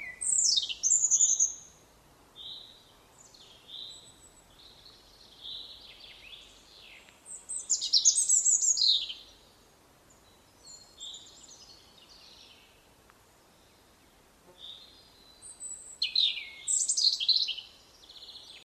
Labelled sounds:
European Robin (Erithacus rubecula)
- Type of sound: song